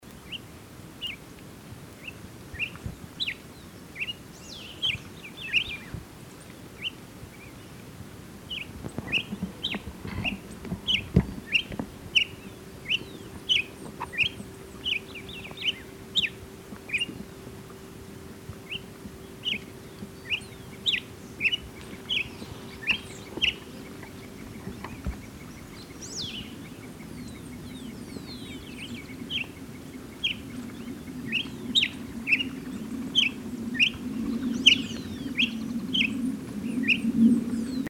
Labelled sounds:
Tooth-billed Tanager (Piranga lutea)
- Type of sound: song
- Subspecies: lutea
- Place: Loja: 2 km E Cariamanga, Ecuador
- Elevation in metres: 2300
- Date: 1991-04-09